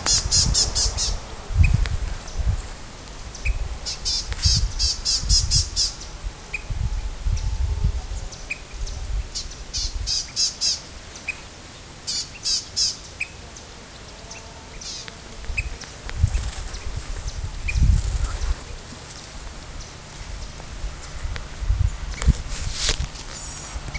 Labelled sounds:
Ash-throated Flycatcher (Myiarchus cinerascens)
- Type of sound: call